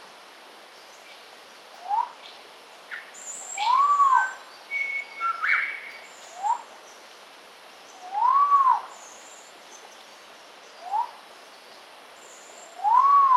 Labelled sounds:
Crested Cuckoo-Dove (Reinwardtoena crassirostris)
- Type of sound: song